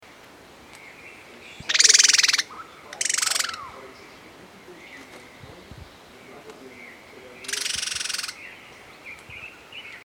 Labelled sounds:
Ochre-rumped Antbird (Drymophila ochropyga)
- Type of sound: call
- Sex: female, male
- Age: adult
- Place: Mata dos Caetés, Vargem Alta-ES, Espírito Santo, Brazil
- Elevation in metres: 950
- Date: 2020-11-23 07:00